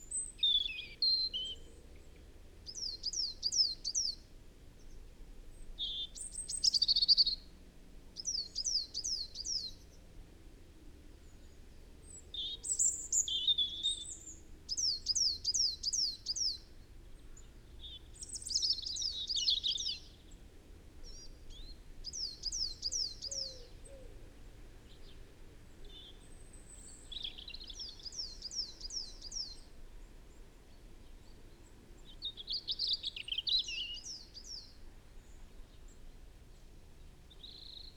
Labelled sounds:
European Robin (Erithacus rubecula)
- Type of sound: song
- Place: Ryedale District (near West Lutton), North Yorkshire, England, United Kingdom
- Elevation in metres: 100
- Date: 2013-10-06 07:29
- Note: Robin song soundscape ... not filtered ... parabolic